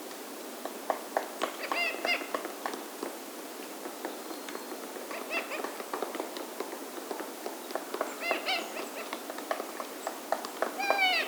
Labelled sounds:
Magellanic Woodpecker (Campephilus magellanicus)